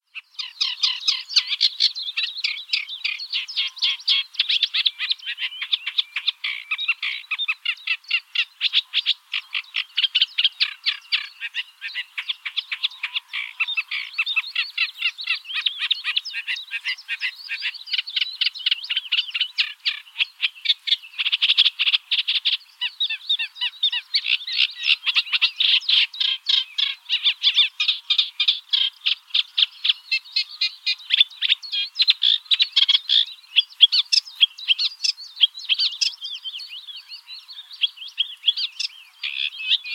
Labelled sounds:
Eurasian Reed Warbler (Acrocephalus scirpaceus)
- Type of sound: song
- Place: Fiel-Sued, Dithmarschen, Schleswig-Holstein, Germany
- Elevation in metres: 1
- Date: 2011-05-20
- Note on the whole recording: in degenerated bog with shrubs, trees and reeds